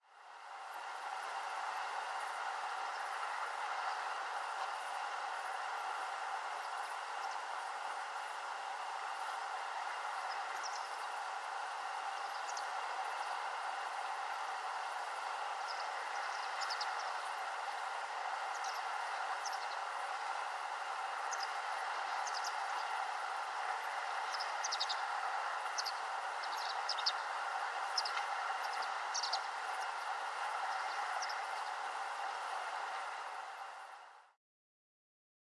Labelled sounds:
White Wagtail (Motacilla alba)
- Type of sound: nocturnal flight call
- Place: Landsort, Nynäshamn Municipality, Stockholms län, Sweden
- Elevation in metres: 40
- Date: 2021-09-14 03:30
- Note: Recorded from lighthouse with SM Mini